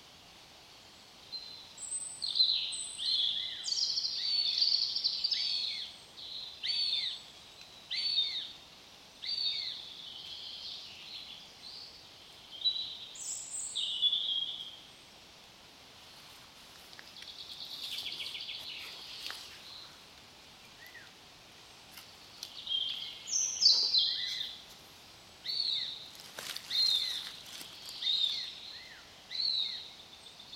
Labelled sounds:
Northern Goshawk (Accipiter gentilis)
- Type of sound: begging call